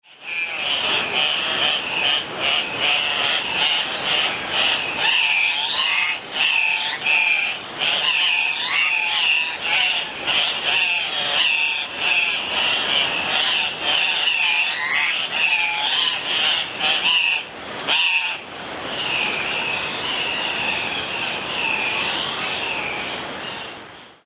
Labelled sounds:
Andean Cock-of-the-rock (Rupicola peruvianus)
- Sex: male
- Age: adult
- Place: Parque Natural Jardín de Rocas (near Jardín), Jardín, Antioquia, Colombia
- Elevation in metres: 1700
- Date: 2021-02-05 17:00